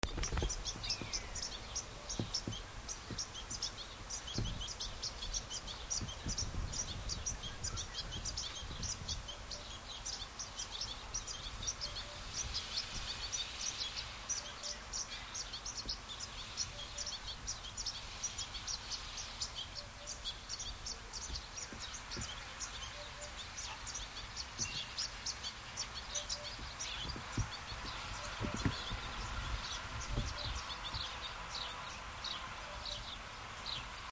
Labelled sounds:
European Goldfinch (Carduelis carduelis)
- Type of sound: begging call
- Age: juvenile
- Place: observatorio del acebuche, el rocío, huelva, andalucía, Spain
- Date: 2015-05-26
- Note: En este lugar se encuentra un centro de interpretación de la naturaleza además del centro de cría del lince ibérico, Lins Pardinus. Además hay una serie de senderos para observar la naturaleza de la zona, principalmente un bosque de pinos y alguna laguna y arroyo